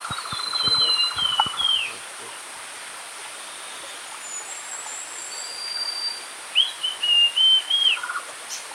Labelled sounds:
Javan Fulvetta (Alcippe pyrrhoptera)
- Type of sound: song
- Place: Gede Pangrango National Park, West Java Province, Java, Indonesia
- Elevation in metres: 1900
- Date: 2009-08-22 06:53